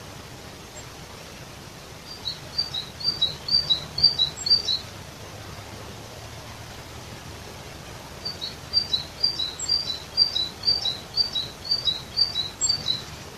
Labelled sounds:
Great Tit (Parus major)
- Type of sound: song